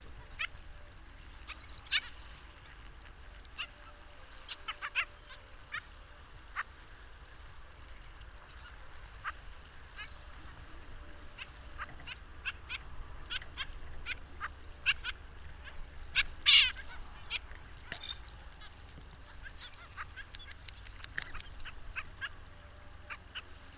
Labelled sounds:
Black Skimmer (Rynchops niger)
- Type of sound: call
- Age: adult
- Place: Cerca de Maviri, Ahome, Sinaloa, Mexico
- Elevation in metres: 0
- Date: 2020-01-14 10:00